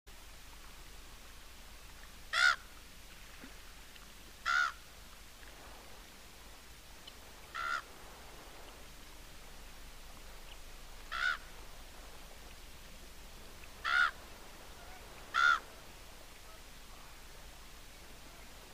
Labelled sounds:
Slender-billed Gull (Chroicocephalus genei)
- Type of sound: call
- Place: salinas de bonanza, sanlúcar de barrameda, cádiz, andalucía, Spain
- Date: 2016-08-07